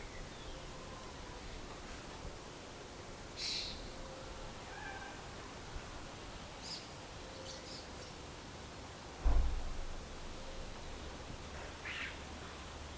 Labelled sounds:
Common Starling (Sturnus vulgaris)